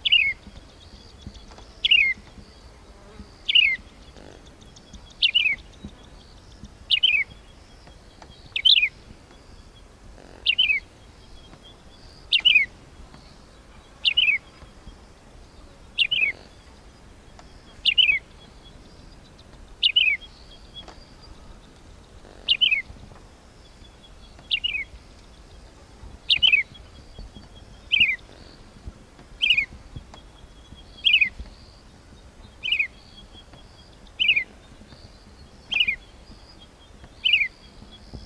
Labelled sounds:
Eastern Clapper Lark (Mirafra fasciolata)
- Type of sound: call